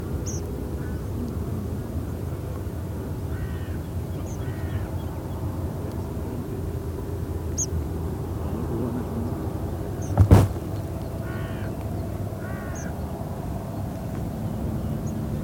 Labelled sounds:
Tree Pipit (Anthus trivialis)
- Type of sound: flight call
- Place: Kalmthout, Antwerpen, Vlaanderen, Belgium
- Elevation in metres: 20
- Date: 2020-09-29 08:00